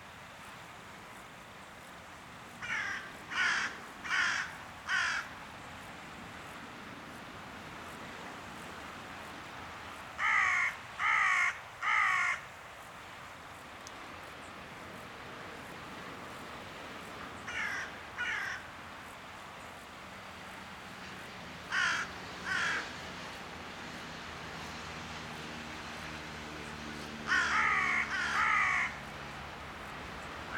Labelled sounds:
Carrion Crow (Corvus corone)
- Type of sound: call